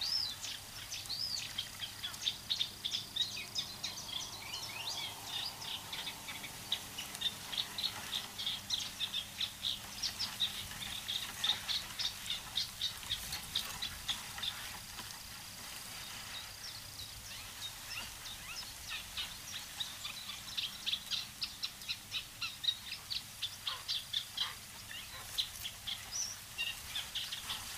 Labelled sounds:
African Reed Warbler (Acrocephalus baeticatus)
- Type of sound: song